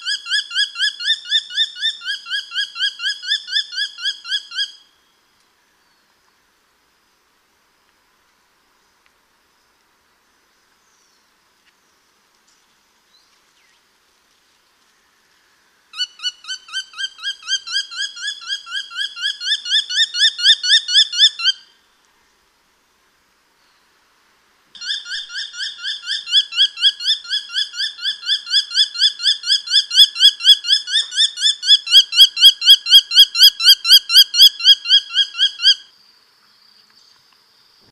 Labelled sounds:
White-bellied Goshawk (Accipiter haplochrous)
- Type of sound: call or alarmcall